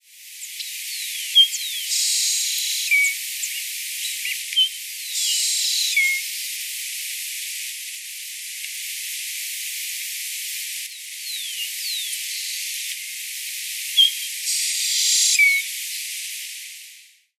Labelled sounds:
Mourning Sierra Finch (Rhopospina fruticeti)
- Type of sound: song
- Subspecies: coracina
- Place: Visviri, Chile
- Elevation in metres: 4100
- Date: 2019-01-29 14:30